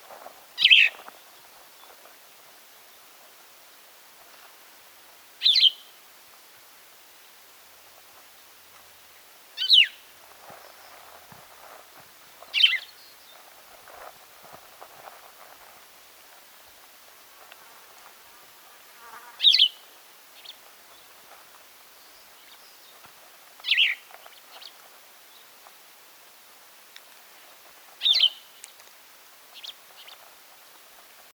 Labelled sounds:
Plumbeous Vireo (Vireo plumbeus)
- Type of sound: song